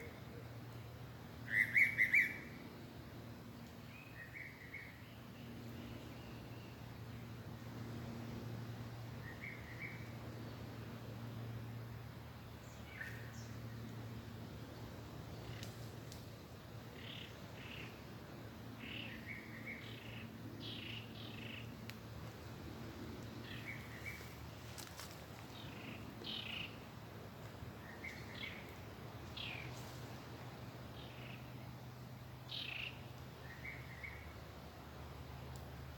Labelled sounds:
Rainbow Pitta (Pitta iris)
- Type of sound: song
- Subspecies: iris
- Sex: male
- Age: adult
- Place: Moth Block (Casuarina Coastal Reserve Land Care Group) (near Tiwi), Darwin Municipality, Northern Territory, Australia
- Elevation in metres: 10
- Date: 2021-10-07 08:07
- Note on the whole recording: two males territorially singing